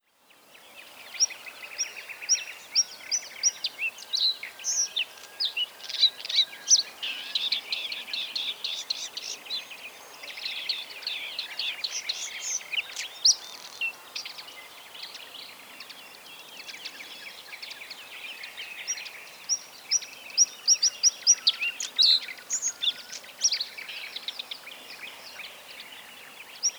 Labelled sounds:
Bluethroat (Luscinia svecica)
- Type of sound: song
- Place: Tierra de Alba (near Olmillos de Castro), Zamora, Castile and León, Spain
- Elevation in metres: 800
- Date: 2023-04-21 9:35